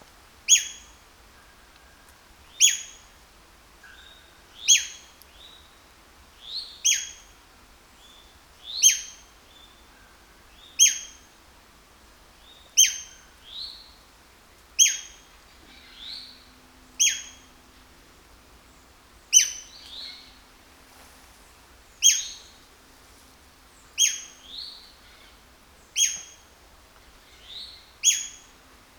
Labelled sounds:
Russet-winged Spadebill (Platyrinchus leucoryphus)
- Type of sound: call
- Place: Santo Amaro da Imperatriz, State of Santa Catarina, Brazil
- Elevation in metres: 420
- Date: 2019-07-05 09:40